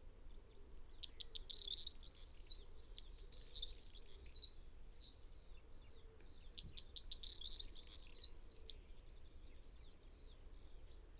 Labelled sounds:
Corn Bunting (Emberiza calandra)
- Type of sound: song